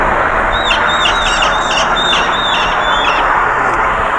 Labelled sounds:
Red-fan Parrot (Deroptyus accipitrinus)
- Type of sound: call
- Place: La Barquilla de Fresa Lodge, Las Claritas, Bolivar, Venezuela
- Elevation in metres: 150
- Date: 1994-07-12
- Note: Truck in background